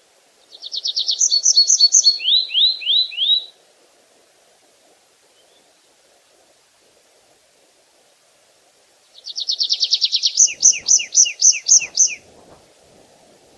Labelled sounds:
Tree Pipit (Anthus trivialis)
- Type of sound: song